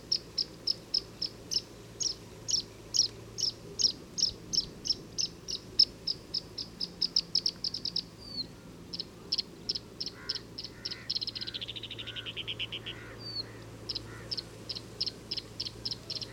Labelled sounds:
Singing Bush Lark (Mirafra cantillans)